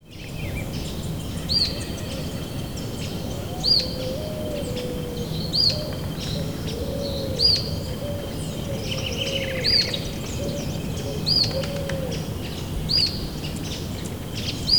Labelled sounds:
Rough-legged Tyrannulet (Phyllomyias burmeisteri)
- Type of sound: call, song
- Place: Floresta Estadual Edmundo Navarro de Andrade (FEENA), Rio Claro, São Paulo, Brazil
- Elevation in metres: 650
- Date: 2019-08-08 07:06